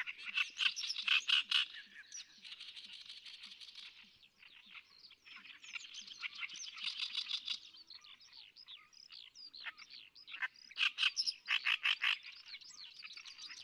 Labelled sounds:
Oriental Reed Warbler (Acrocephalus orientalis)
- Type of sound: song